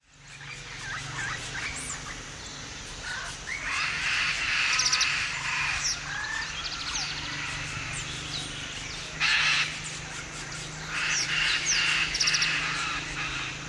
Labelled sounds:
Chestnut-fronted Macaw (Ara severus)
- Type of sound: call
- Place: Azulita area Merida, Venezuela
- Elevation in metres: 2500
- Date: 2010-02-05 00:00